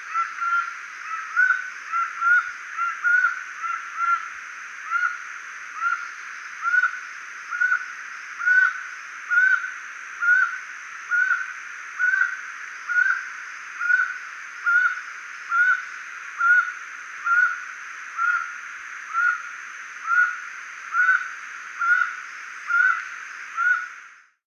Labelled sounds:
Chestnut-tipped Toucanet (Aulacorhynchus derbianus)
- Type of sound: song